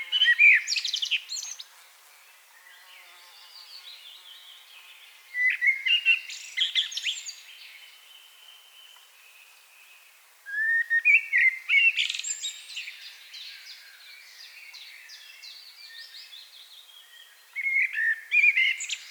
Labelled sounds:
Common Blackbird (Turdus merula)
- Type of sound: song